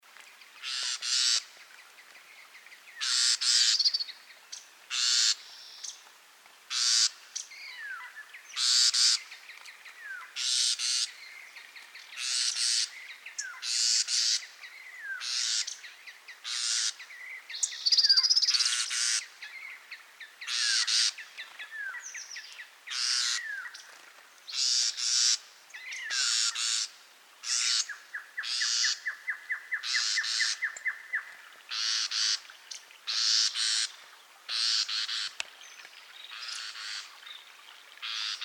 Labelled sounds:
Bewick's Wren (Thryomanes bewickii)
- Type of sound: call
- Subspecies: charienturus
- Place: Chimney Creek, Tulare, California, United States
- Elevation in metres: 1700
- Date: 2000-07-07 08:00
- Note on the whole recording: subspecies: near a three-way boundary (drymoecus, eremophilus, charienturus)